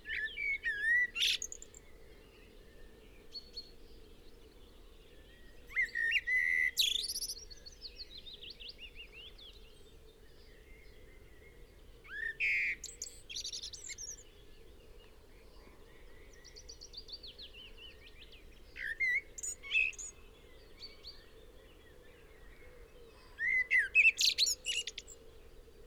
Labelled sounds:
Common Blackbird (Turdus merula)
- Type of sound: song